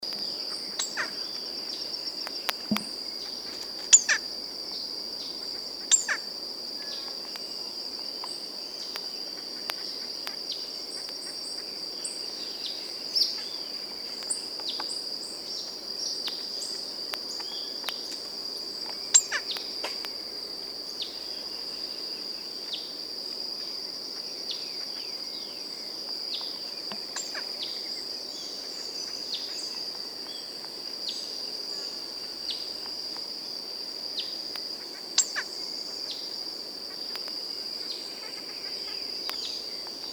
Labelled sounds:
Robust Woodpecker (Campephilus robustus)
- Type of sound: call
- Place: Iguazu National Park, Misiones, Brazil
- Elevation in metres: 220
- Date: 2001-11-19 07:30
- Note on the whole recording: Humid forest - calls by three birds (one male and two female-plumaged) high in an emergent